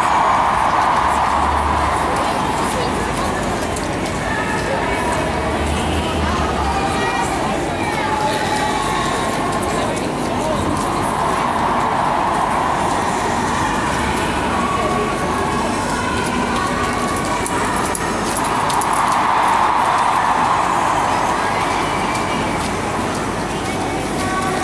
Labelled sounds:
Silver Gull (Chroicocephalus novaehollandiae)
- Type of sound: call